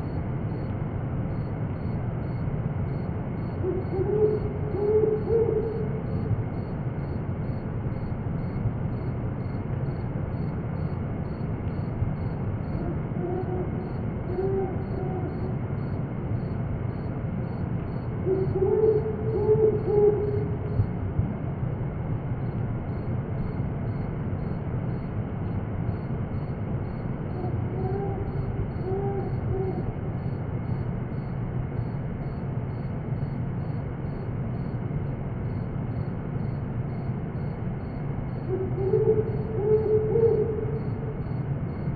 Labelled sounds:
Great Horned Owl (Bubo virginianus)
- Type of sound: song